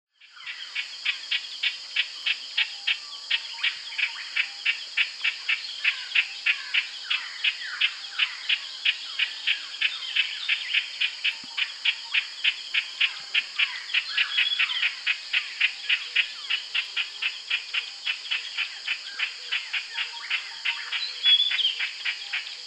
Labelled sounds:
Cabanis's Greenbul (Phyllastrephus cabanisi)
- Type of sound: call
- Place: Mavunda forest north of Nyundu, North-western province, Zambia
- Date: 2019-09-24 08:00